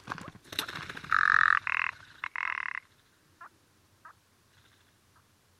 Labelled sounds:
Rock Ptarmigan (Lagopus muta)
- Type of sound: call
- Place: Kvitbergfjellet, Tromsø, Norway
- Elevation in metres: 400
- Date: 2012-07-10 12:00